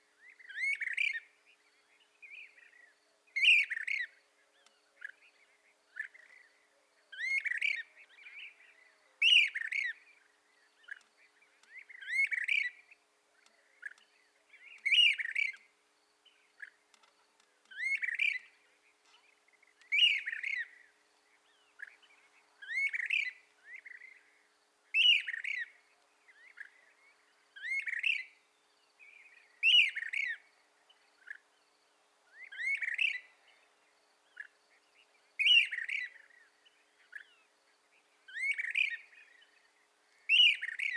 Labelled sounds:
Brown-crested Flycatcher (Myiarchus tyrannulus)
- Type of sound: dawn song